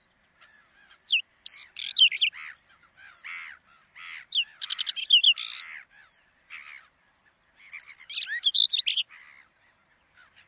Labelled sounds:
Whinchat (Saxicola rubetra)